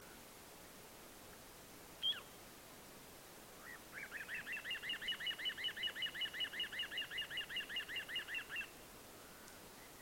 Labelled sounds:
Little Ringed Plover (Charadrius dubius)
- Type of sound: call
- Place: Baatsagaan, Bayankhongor, Mongolia
- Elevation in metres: 1300
- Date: 2017-05-26 09:00